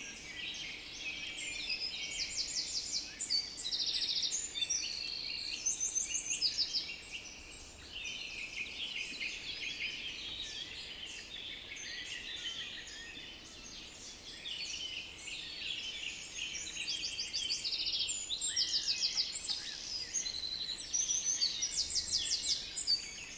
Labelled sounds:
Great Spotted Woodpecker (Dendrocopos major)